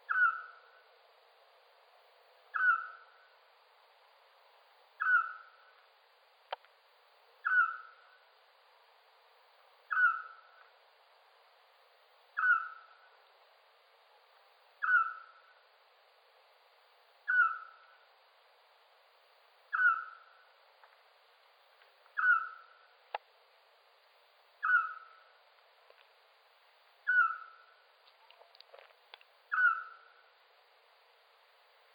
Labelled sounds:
Eurasian Scops Owl (Otus scops)
- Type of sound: song